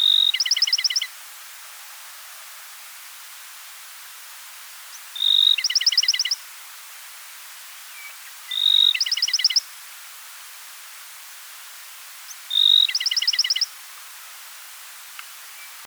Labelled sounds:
Black-throated Sparrow (Amphispiza bilineata)
- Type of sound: song